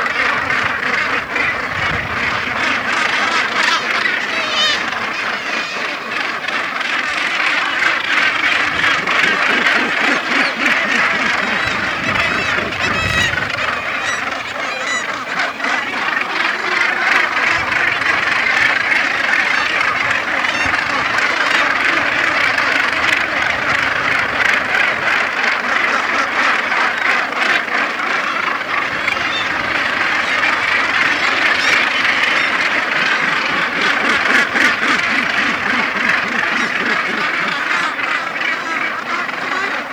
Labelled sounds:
Northern Gannet (Morus bassanus)
- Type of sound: call